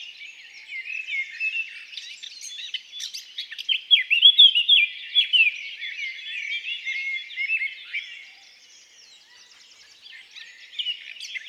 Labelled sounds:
Eurasian Blackcap (Sylvia atricapilla)
- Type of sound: song